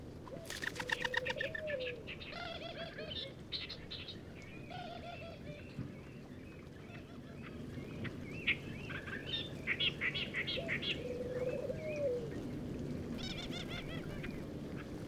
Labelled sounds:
African Collared Dove (Streptopelia roseogrisea)
- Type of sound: display
- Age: adult
- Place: Sabya, Jazan Province, Saudi Arabia
- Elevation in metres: 0
- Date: 2024-02-29 09:30